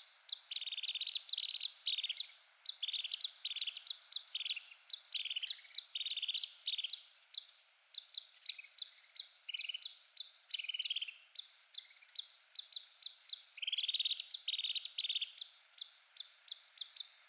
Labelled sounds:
Pygmy Nuthatch (Sitta pygmaea)
- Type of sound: call